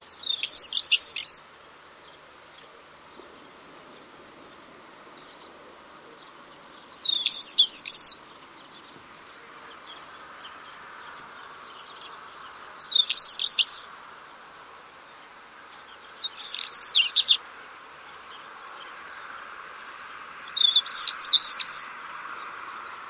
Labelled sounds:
Canary Islands Stonechat (Saxicola dacotiae)
- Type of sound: song
- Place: Morro Jable, Fuerteventura, Canary Island, Spain
- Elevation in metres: 0
- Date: 2011-01-06 07:00